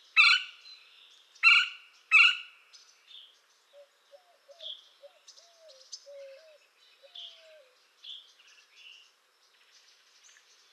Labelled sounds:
Gila Woodpecker (Melanerpes uropygialis)
- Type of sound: call